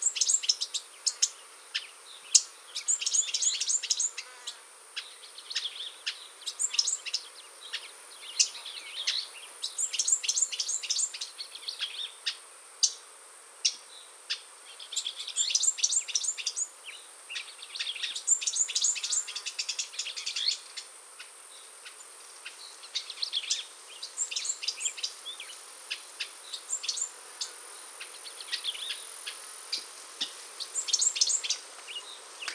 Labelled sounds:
Five-striped Sparrow (Amphispizopsis quinquestriata)
- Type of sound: alarm call